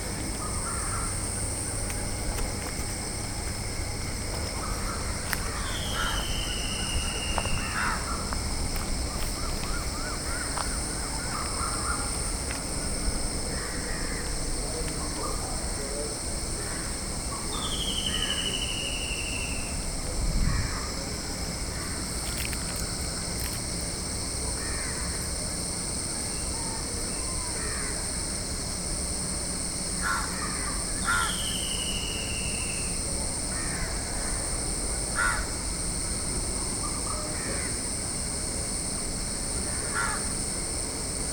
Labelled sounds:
Asian Koel (Eudynamys scolopaceus)
- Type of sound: call